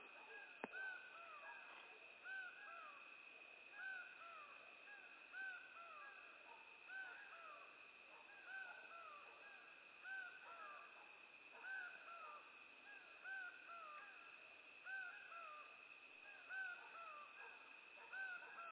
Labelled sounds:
Laughing Falcon (Herpetotheres cachinnans)
- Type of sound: call
- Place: Crooked Tree, Belize District, Belize
- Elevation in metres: 10
- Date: 2016-01-12 08:00
- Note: No modifications. Pine/oak savanna habitat near Crooked Tree, Belize. It was dark when I recorded this